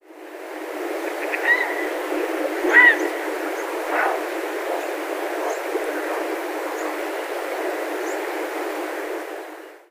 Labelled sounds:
Grey Heron (Ardea cinerea)
- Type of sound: call
- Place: Helmsand, Elpersbuettel, Dithmarschen, Germany
- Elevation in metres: 0
- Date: 2012-11-19 16:02
- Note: In the wadden sea. Note the calls following the "normal" calls